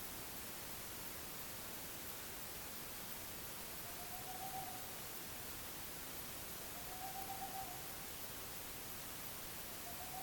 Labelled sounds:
Boreal Owl (Aegolius funereus)